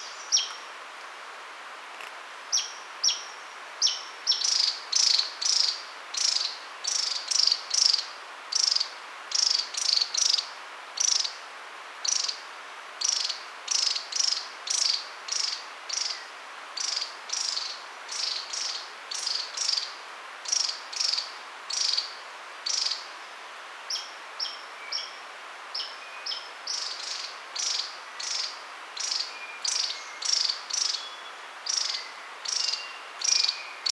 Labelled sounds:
Javan Tesia (Tesia superciliaris)